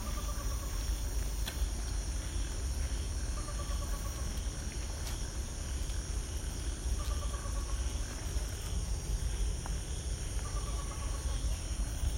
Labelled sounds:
Red-legged Crake (Rallina fasciata)
- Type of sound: song
- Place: Mandai T15, Singapore
- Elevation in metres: 20
- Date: 2022-04-30 21:00